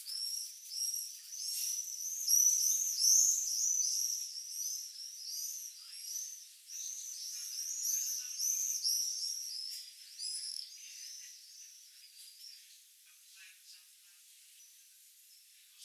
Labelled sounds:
Common Swift (Apus apus)
- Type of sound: song